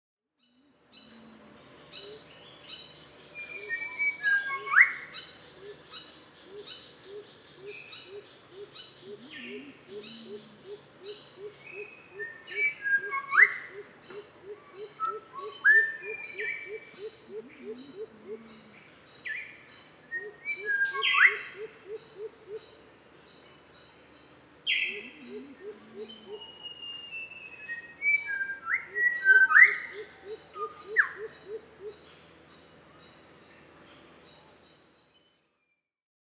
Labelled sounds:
Arafura Shrikethrush (Colluricincla megarhyncha)
- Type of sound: song
- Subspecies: megarhyncha
- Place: near Marandan Weser, Batanta, Indonesia
- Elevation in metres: 30
- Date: 2019-08-24 07:30